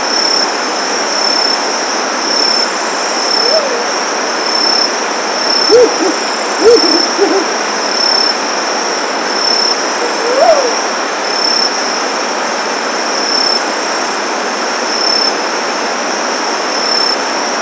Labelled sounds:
African Wood Owl (Strix woodfordii)
- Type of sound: song